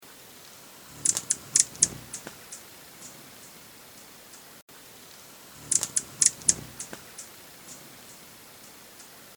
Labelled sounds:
Black-breasted Puffleg (Eriocnemis nigrivestis)
- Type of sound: take-off call
- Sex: male
- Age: juvenile
- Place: Pichincha: Verdecocha, Ecuador
- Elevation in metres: 3340
- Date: 2016-01-22 07:41
- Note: Looped once. Bird taking off because video camera was too close